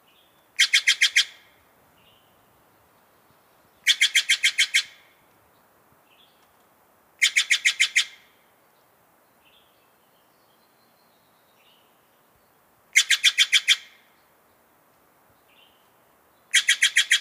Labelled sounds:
Steller's Jay (Cyanocitta stelleri)
- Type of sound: call